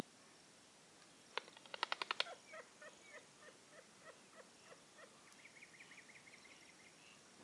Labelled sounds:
Short-eared Owl (Asio flammeus)
- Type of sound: flight call, wing-clapping
- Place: Lawki Swamp, Biebrza NP, Gm. Trzcianne, moniecki, podlaskie, Poland
- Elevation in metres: 100
- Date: 2020-05-20 01:00
- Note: automatic recorder, probably male, just after owl wings the Snipe call near the microphone (exiting?)